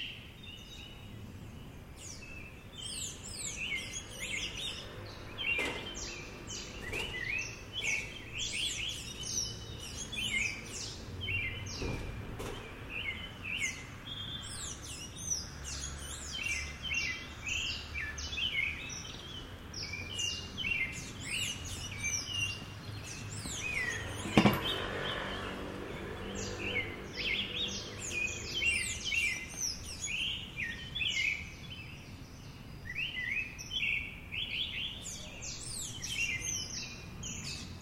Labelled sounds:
Black-billed Thrush (Turdus ignobilis)
- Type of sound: dawn song